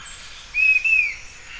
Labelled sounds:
Yellow-crowned Tyrannulet (Tyrannulus elatus)
- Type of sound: call
- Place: Rio Cristalino Jungle Lodge, Mato Grosso, Brazil
- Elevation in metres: 200
- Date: 2005-07-23 07:45
- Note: ID certainty 100%. (Archiv. tape 373 side B track 21 seq. A)